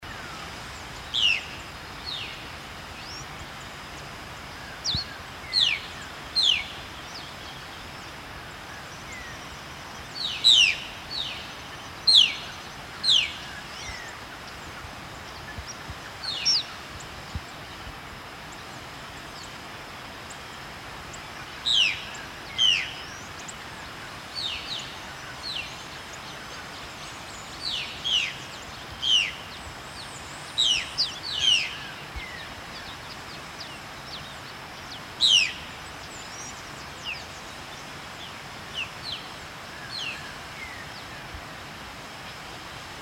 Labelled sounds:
Violaceous Jay (Cyanocorax violaceus)
- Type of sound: call
- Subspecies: violaceus
- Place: Zamora-Chinchipe: 'Cabañas Yankuam' 2 km S Las Orchideas, Nangaritza Valley, Ecuador
- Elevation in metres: 930
- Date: 2007-04-01 07:40